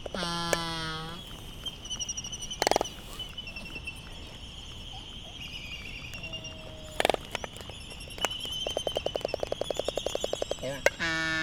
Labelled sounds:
Laysan Albatross (Phoebastria immutabilis)